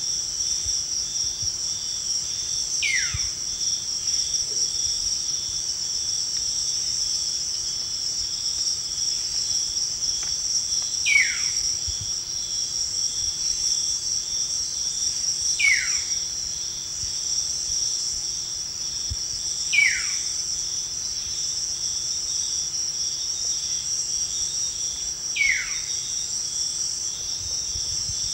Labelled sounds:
Buff-throated Woodcreeper (Xiphorhynchus guttatus)
- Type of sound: call